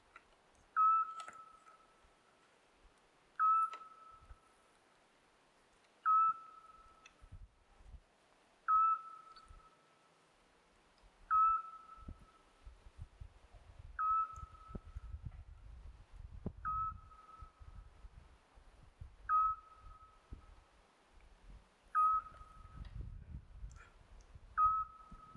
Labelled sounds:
Eurasian Scops Owl (Otus scops)
- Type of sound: song
- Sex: male
- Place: Gliwice, Śląskie, Poland
- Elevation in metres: 240
- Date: 2021-06-10 23:00